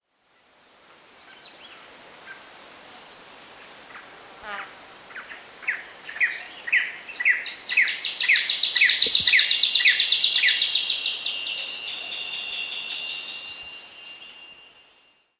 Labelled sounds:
Grey Antbird (Cercomacra cinerascens)
- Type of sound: call
- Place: Roura, Beauséjour, French Guiana
- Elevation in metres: 110
- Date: 2019-09-15 10:30